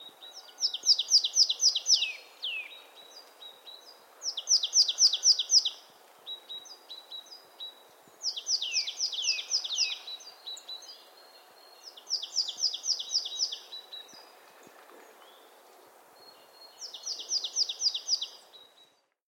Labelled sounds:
Marsh Tit (Poecile palustris)
- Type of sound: song
- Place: Radelfingen, Aarberg, Bern, Switzerland
- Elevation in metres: 460
- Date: 2018-03-05 13:15